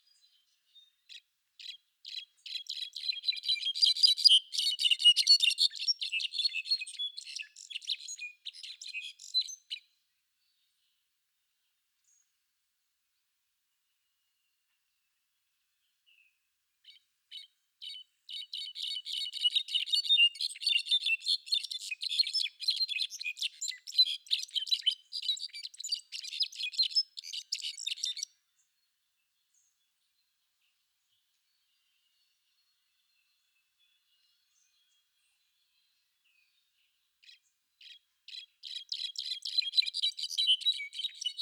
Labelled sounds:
Brown-backed Solitaire (Myadestes occidentalis)
- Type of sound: song
- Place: Santo Domingo Ocotitlán, Tepoztlán, Morelos, Mexico
- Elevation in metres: 2100
- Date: 2021-12-11 09:00